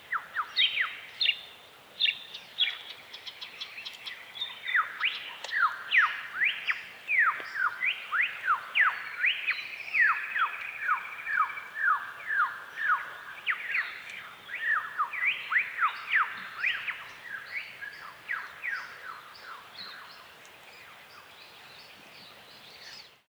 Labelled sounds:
Superb Lyrebird (Menura novaehollandiae)
- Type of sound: song